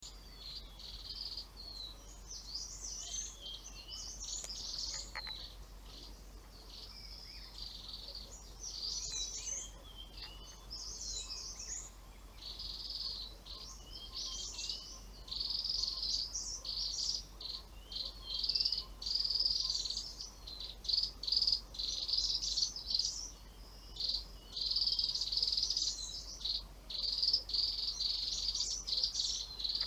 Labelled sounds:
Rufous-winged Fulvetta (Schoeniparus castaneceps)
- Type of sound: call, song
- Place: Loleygaon, West Bengal, India
- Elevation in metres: 1700
- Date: 2018-04-15 07:18